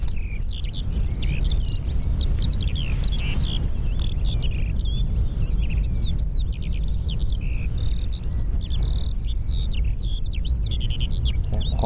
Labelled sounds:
Eurasian Skylark (Alauda arvensis)
- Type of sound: song
- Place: Maastricht, Maastricht, Limburg, Netherlands
- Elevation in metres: 40
- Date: 2022-05-02 11:00